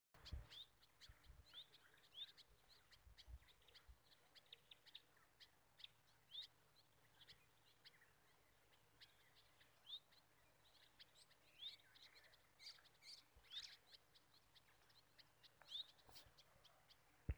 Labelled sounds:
Red-billed Firefinch (Lagonosticta senegala)
- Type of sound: call
- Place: tawi conservancy, amboseli, Kenya
- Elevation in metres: 1200
- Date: 2017-07-26 08:20
- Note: a group of juvenile birds feeding on the ground